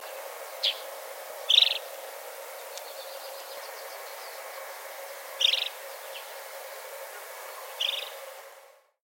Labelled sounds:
Alpine Accentor (Prunella collaris)
- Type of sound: flight call
- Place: Rüeggisberg, Seftigen, Bern, Switzerland
- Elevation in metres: 1900
- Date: 2017-06-10 06:00